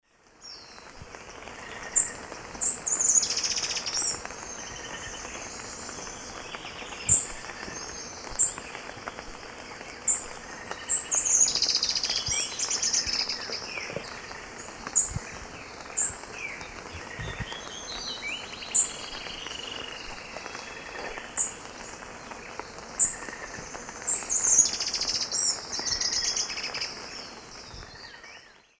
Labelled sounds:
White-headed Brushfinch (Atlapetes albiceps)
- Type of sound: call, duet
- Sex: male
- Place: Loja: 'Reserva Jorupe' ca. 4 km E Macará, Ecuador
- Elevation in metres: 500
- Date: 1997-12-15